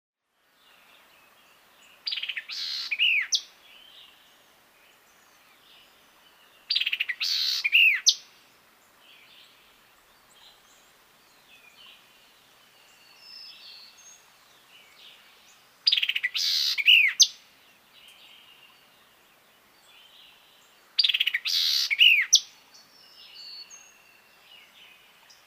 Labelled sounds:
White-eyed Vireo (Vireo griseus)
- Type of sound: song
- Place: Lost Maples State Natural Area, Texas, United States
- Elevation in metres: 700
- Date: 2012-04-09 11:44